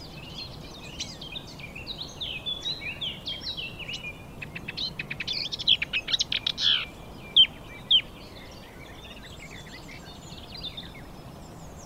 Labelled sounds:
Marsh Warbler (Acrocephalus palustris)
- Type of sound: song